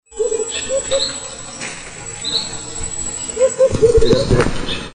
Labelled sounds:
Rufous Motmot (Baryphthengus martii)
- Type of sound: song
- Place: Buenaventura, Valle del Cauca, Colombia
- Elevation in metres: 100
- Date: 2020-01-20 10:30